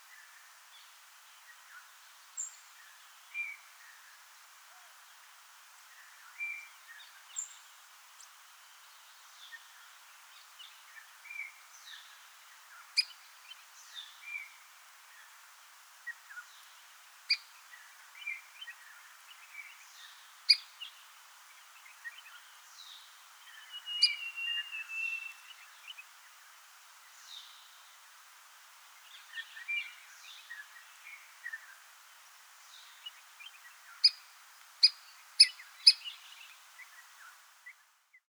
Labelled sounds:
Grey-capped Pygmy Woodpecker (Yungipicus canicapillus)
- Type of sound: call